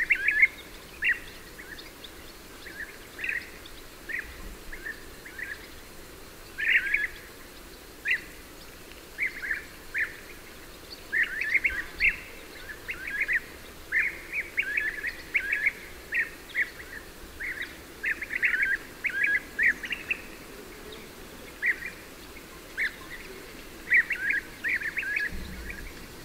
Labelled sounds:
European Bee-eater (Merops apiaster)
- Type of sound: call